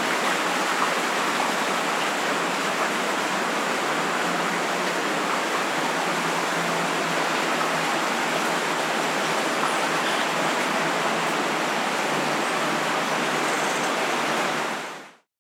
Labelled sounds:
Crimson-collared Tanager (Ramphocelus sanguinolentus)
- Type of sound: call